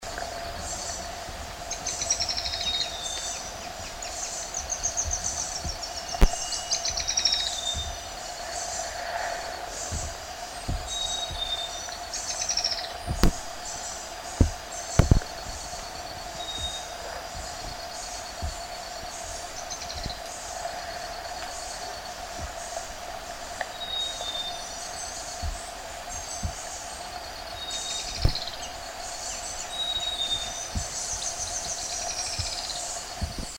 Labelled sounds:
Streak-capped Spinetail (Cranioleuca hellmayri)
- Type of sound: song
- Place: above RNA El Dorado, Sierra de Santa Marta, Magdalena, Colombia
- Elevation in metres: 2600
- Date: 2013-09-11 11:00